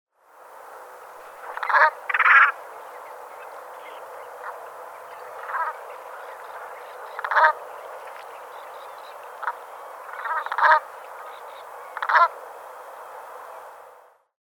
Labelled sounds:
Brant Goose (Branta bernicla)
- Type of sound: call
- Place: Fiesta Island, San Diego, California, United States
- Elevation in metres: 0
- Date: 2012-11-29 07:39
- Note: in the bay